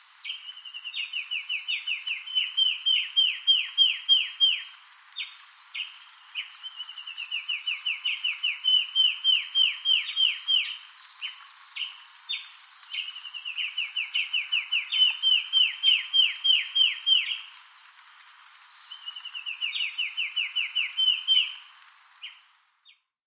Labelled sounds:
Riverbank Warbler (Myiothlypis rivularis)
- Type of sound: song
- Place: Paraty, Angra dos Reis, Rio de Janeiro, Brazil
- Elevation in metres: 40
- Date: 2015-12-10 17:30